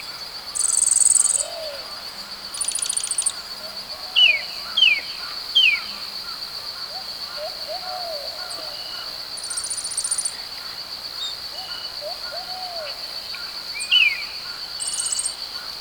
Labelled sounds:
Yellow-faced Grassquit (Tiaris olivaceus)
- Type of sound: song